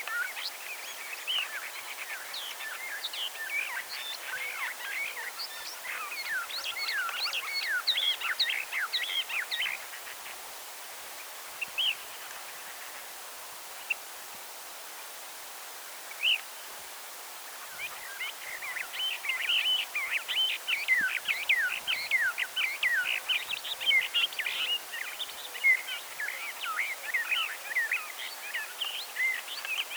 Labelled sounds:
Bendire's Thrasher (Toxostoma bendirei)
- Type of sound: song